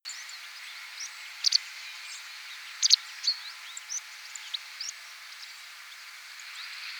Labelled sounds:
European Rock Pipit (Anthus petrosus)
- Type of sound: flight call
- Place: Lège-Cap-Ferret, Gironde, Nouvelle-Aquitaine, France
- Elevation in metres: 10
- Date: 2019-10-22 09:00